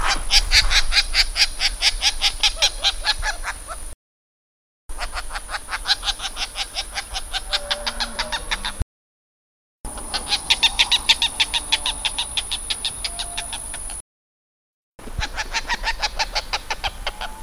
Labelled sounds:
Wattled Jacana (Jacana jacana)
- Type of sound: call
- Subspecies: hypomelaena
- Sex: male
- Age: adult
- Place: Chepo, Panamá, Panama
- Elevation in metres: 20
- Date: 2015-07-17 15:00
- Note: This jacana was male, visually determined by obvious sexual size dimorphism. Bouts from this individual have been condensed into a single file with 1 second of silence between bouts